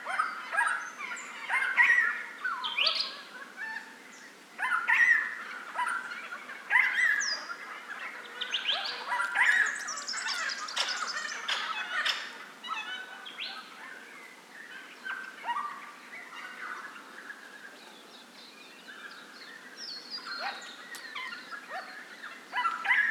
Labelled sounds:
Grey-crowned Babbler (Pomatostomus temporalis)
- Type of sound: call
- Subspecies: temporalis
- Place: Gilgai Wetland, Pilliga, New South Wales, Australia
- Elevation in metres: 220
- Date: 2020-06-28 08:00